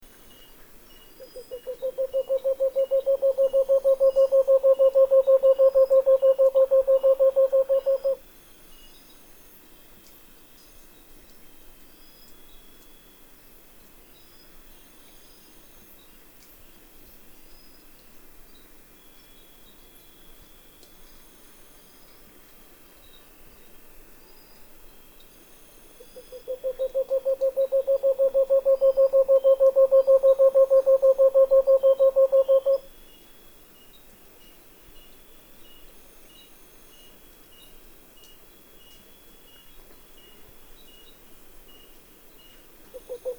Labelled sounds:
Cinnamon Screech Owl (Megascops petersoni)
- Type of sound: song
- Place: Condor Mirador, Zamora-Chinchipe, Ecuador
- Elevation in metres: 1720
- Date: 2011-08-15 19:10